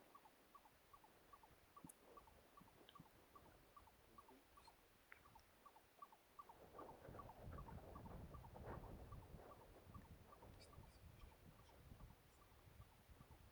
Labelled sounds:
Golden Nightjar (Caprimulgus eximius)
- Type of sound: song
- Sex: male
- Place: Ouadane, Adrar, Mauritania
- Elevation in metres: 380
- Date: 2024-03-05 05:00